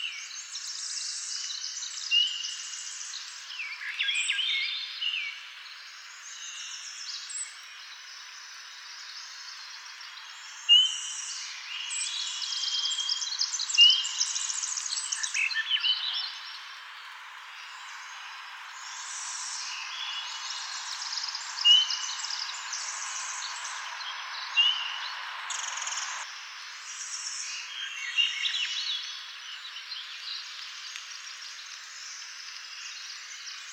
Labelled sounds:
Swainson's Thrush (Catharus ustulatus)